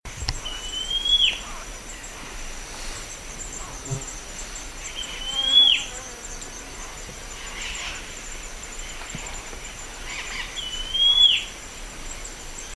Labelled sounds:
Stripe-backed Antbird (Myrmorchilus strigilatus)
- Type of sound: call, song
- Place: Cordillera, Departamento de Santa Cruz, Bolivia
- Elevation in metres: 320
- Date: 2019-05-08 17:00
- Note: we heard this call on several places but I do not know what it is, it sounds like Stripe-backed Antwren but I am not sure